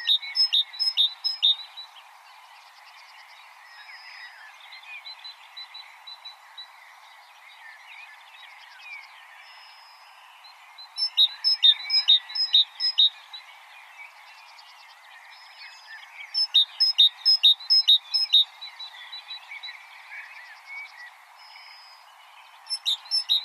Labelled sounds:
Great Tit (Parus major)
- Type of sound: song